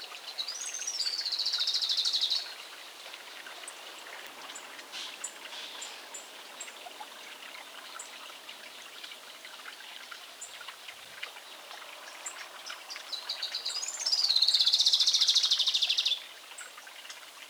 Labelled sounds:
Black-crested Warbler (Myiothlypis nigrocristata)